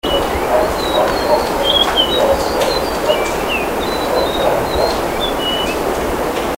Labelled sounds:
Blue Whistling Thrush (Myophonus caeruleus)
- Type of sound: song
- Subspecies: temminckii
- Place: Paro, Bhutan
- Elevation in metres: 2400
- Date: 2012-11-04 06:30
- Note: Singing from the orchard behind the lodge